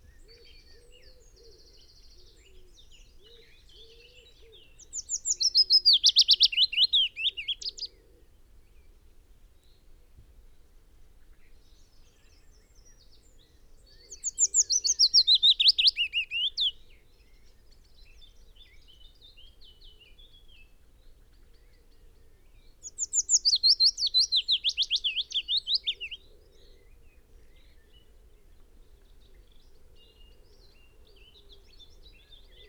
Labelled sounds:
Willow Warbler (Phylloscopus trochilus)
- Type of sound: song